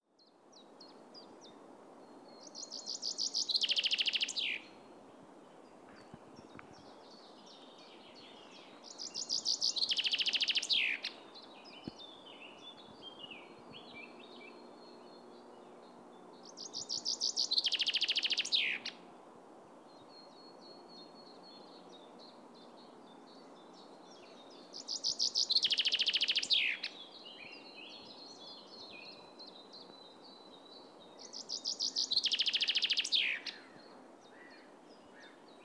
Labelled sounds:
Common Chaffinch (Fringilla coelebs)
- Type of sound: song
- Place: Warszawa, Warszawa, mazowieckie, Poland
- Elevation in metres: 80
- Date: 2020-04-14 10:00